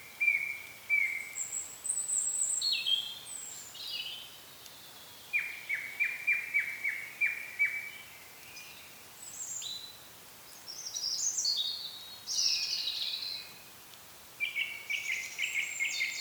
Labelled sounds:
Song Thrush (Turdus philomelos)
- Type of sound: song